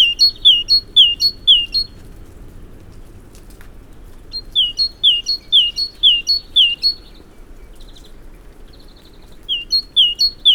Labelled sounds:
Great Tit (Parus major)
- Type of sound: song